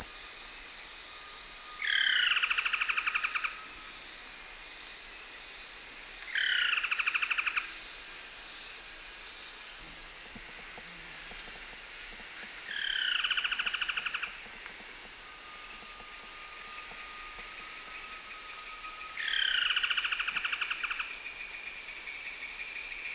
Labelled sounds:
Collared Trogon (Trogon collaris)
- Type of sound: call
- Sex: female
- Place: Concessie Maderera, Nicolas Suarez, Departamento de Pando, Bolivia
- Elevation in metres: 320
- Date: 2022-09-26 18:19